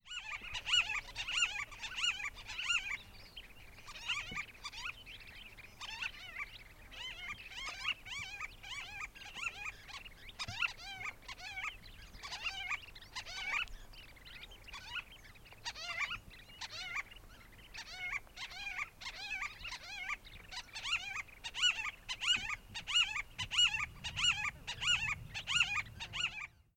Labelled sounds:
White-tailed Lapwing (Vanellus leucurus)
- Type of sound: alarm call
- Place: Jeryan Ecocentre, Uzbekistan
- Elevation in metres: 220
- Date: 2019-06-02 16:00
- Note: Agitated birds mobbing observer by shallow desert lake where clearly breeding